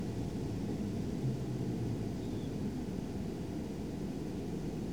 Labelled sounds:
Dunlin (Calidris alpina)
- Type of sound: nocturnal flight call
- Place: Cimetière du Père Lachaise, France
- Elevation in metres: 90
- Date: 2023-08-07 03:30